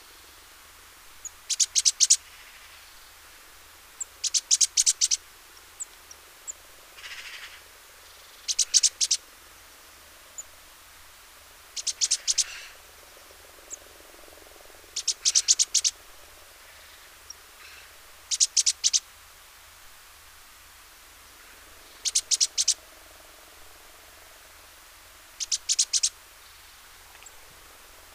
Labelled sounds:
Great Tit (Parus major)